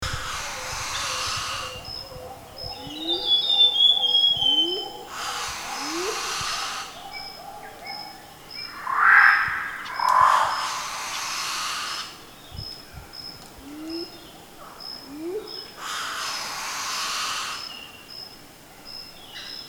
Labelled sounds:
Ochre-breasted Catbird (Ailuroedus stonii)
- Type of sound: call
- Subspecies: stonii
- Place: Varirata National Park, Central Province, Papua New Guinea
- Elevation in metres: 850
- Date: 2016-09-05 08:28
- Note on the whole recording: Ochre-breasted Catbird